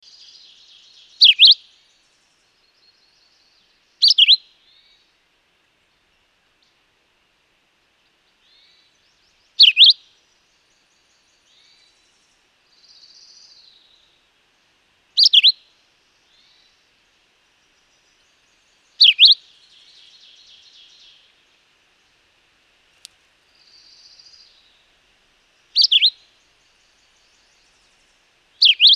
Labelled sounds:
Philadelphia Vireo (Vireo philadelphicus)
- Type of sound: song
- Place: Brassey Road, British Columbia, Canada
- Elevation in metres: 850
- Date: 2014-05-31 08:00
- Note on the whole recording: song from the same bird as in XC189440 a few minutes after playback